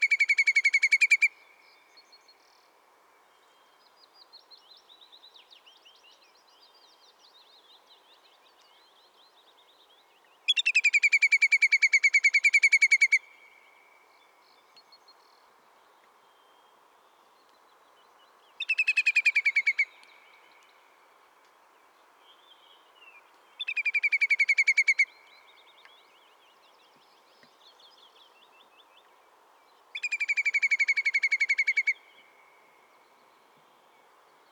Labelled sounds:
Eurasian Whimbrel (Numenius phaeopus)